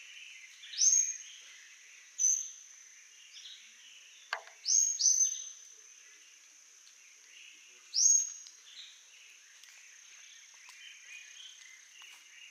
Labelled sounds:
Yellowish Flycatcher (Empidonax flavescens)
- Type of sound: call